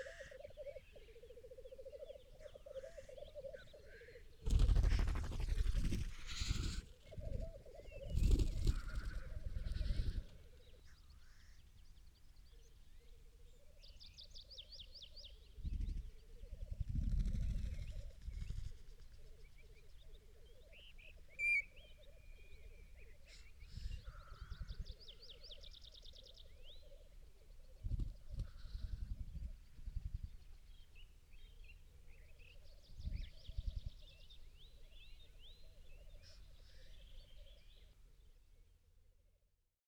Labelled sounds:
Black Grouse (Lyrurus tetrix)